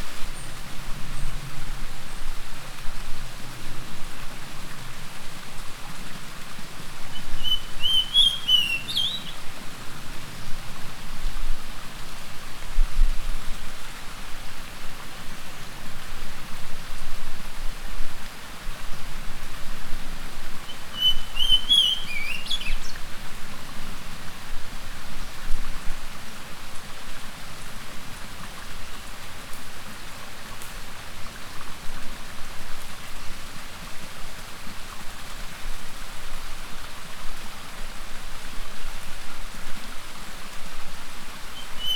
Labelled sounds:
Blue-black Grosbeak (Cyanoloxia cyanoides)
- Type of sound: song